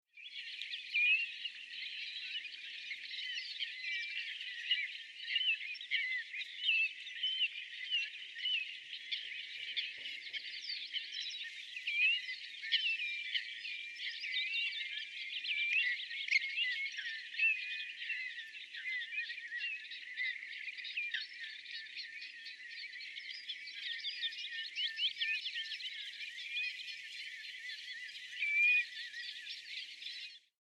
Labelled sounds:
Common Ringed Plover (Charadrius hiaticula)